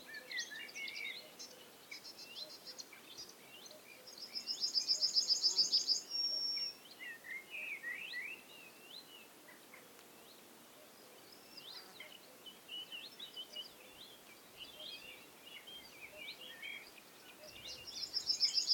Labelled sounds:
Yellowhammer (Emberiza citrinella)
- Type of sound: song